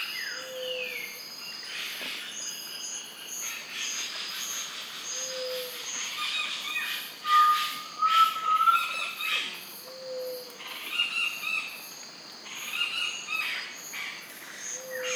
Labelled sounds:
Undulated Tinamou (Crypturellus undulatus)
- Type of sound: song